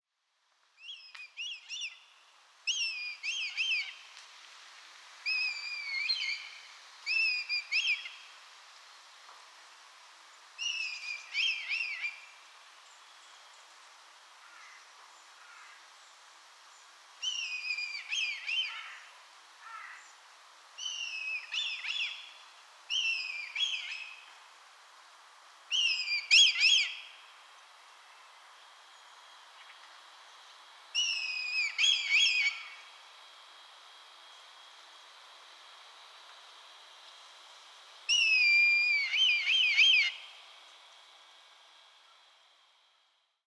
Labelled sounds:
Red Kite (Milvus milvus)
- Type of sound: song
- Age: adult
- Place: Lannemezan, Hautes-Pyrénées, Occitanie, France
- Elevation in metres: 600
- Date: 2023-09-13 11:40
- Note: During a bike trip with my Utopia